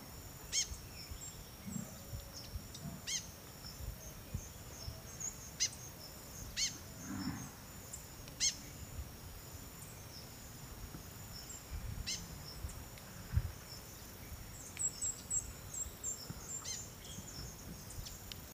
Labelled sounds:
Guira Tanager (Hemithraupis guira)
- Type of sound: call